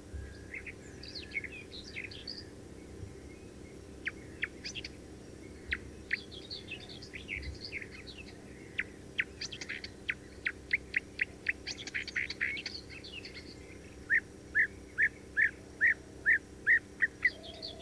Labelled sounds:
Marsh Warbler (Acrocephalus palustris)
- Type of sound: song